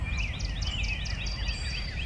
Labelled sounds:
Swamp Sparrow (Melospiza georgiana)
- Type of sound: call
- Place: Hillman Marsh Conservation Area (near Leamington), Essex County, Ontario, Canada
- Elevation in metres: 180
- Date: 2020-04-27 06:30
- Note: ti-ti-ti-ti sound